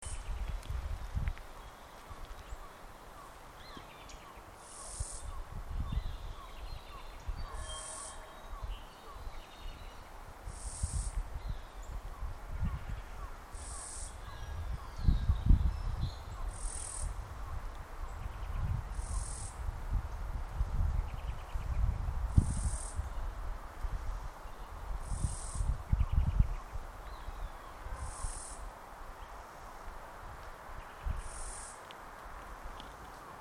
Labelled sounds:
Crescent-chested Warbler (Oreothlypis superciliosa)
- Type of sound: song
- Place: Highlands of Opotoro, Road to Guajiquiro at turnoff to Santa Cruz, Departamento de La Paz, Honduras
- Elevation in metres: 1900
- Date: 2018-02-10 06:30